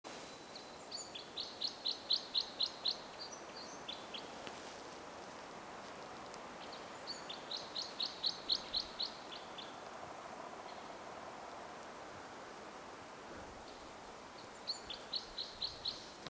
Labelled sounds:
Red Crossbill (Loxia curvirostra)
- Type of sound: song
- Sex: male
- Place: Meeksi Parish, Tartumaa, Estonia
- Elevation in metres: 40
- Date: 2014-02-24 07:30